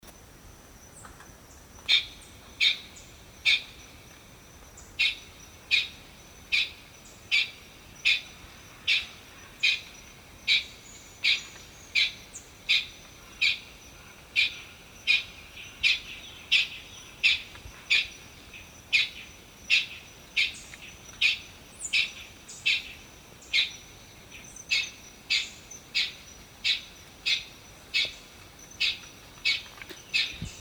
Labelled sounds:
Jamaican Tody (Todus todus)
- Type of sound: song
- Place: Ecclesdown Rd, Jamaica
- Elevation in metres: 300
- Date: 2018-02-16 10:30